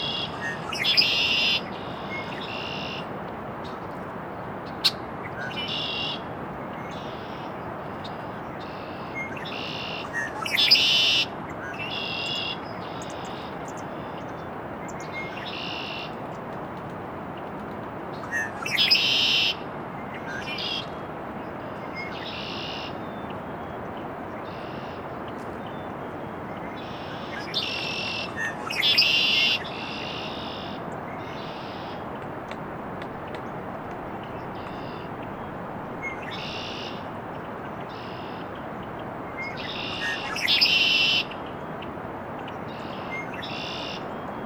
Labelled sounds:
Red-winged Blackbird (Agelaius phoeniceus)